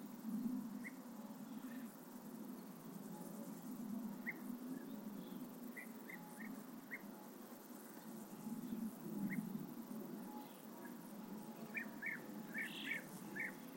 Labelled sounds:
European Bee-eater (Merops apiaster)
- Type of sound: call